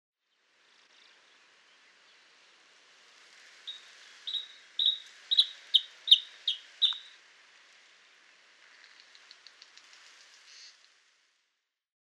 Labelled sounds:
Austral Rail (Rallus antarcticus)
- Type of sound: call
- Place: Torres del Paine, XII Región, Chile
- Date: 2018-12-14 20:00